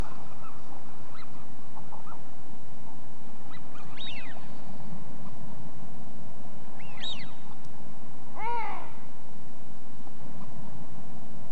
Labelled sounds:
Eurasian Wigeon (Mareca penelope)
- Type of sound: flight call
- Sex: female, male
- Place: Ballyvoge, Cork, County Cork, Ireland
- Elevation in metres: 50
- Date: 2021-11-05 08:00